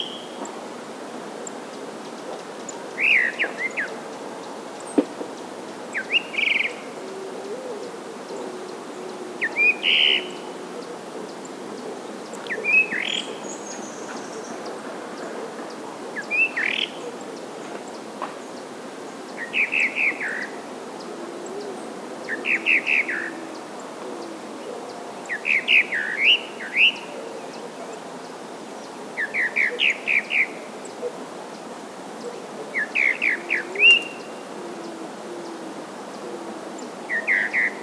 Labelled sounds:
Tropical Mockingbird (Mimus gilvus)
- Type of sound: song